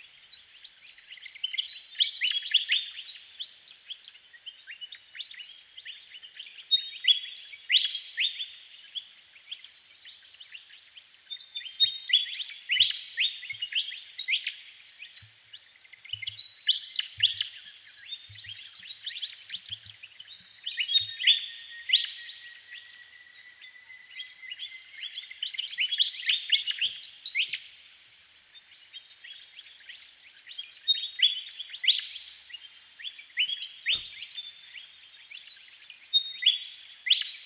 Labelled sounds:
Willie Wagtail (Rhipidura leucophrys)
- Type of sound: song